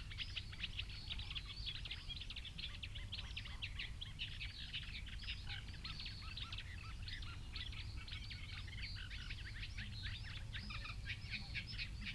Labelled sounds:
Eurasian Bittern (Botaurus stellaris)
- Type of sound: song